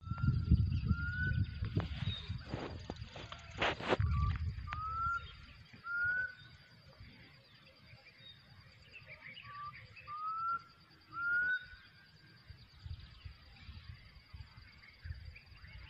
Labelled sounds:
Black Cuckoo (Cuculus clamosus)
- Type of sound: song
- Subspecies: gabonensis
- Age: adult
- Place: Mandegee farm, oloitoktok, Kenya
- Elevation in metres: 1500
- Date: 2021-12-12 8:52
- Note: rufous morph